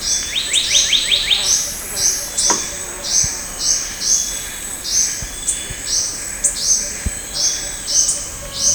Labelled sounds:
Scarlet-breasted Flowerpecker (Prionochilus thoracicus)
- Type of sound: call, song
- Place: Klias Forest Reserve, Beaufort, Sabah, Malaysia
- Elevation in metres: 30
- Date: 2018-07-21 17:00